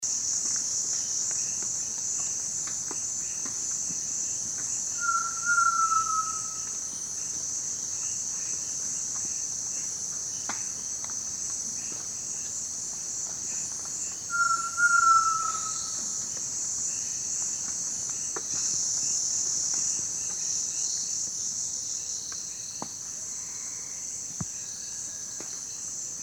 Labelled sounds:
Ochre-striped Antpitta (Grallaria dignissima)
- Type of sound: song
- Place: Orellana: 'Yuturi Lodge', s-bank Río Napo, Ecuador
- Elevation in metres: 210
- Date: 1996-07-09 16:00